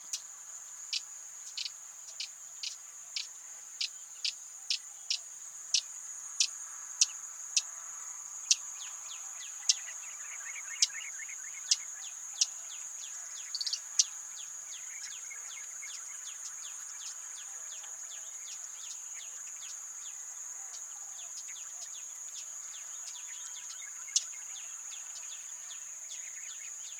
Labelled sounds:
Dusky Warbler (Phylloscopus fuscatus)
- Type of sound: call
- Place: Phnom Krom rice fields, Cambodia
- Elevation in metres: 10
- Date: 2024-03-29 08:30